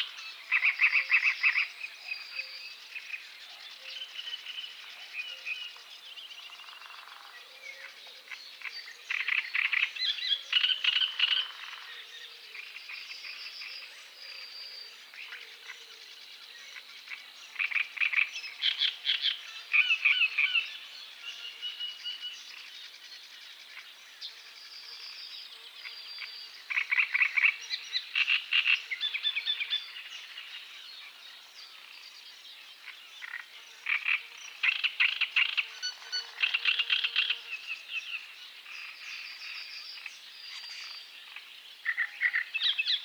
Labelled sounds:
Great Reed Warbler (Acrocephalus arundinaceus)